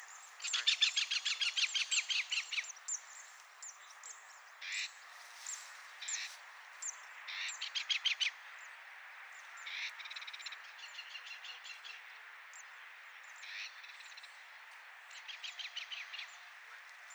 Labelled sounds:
Great Spotted Cuckoo (Clamator glandarius)
- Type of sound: call, song
- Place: Arrondissement de Perpignan (near Salses-le-Château), Pyrénées-Orientales, Occitanie, France
- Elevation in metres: 0
- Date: 2022-05-12 10:05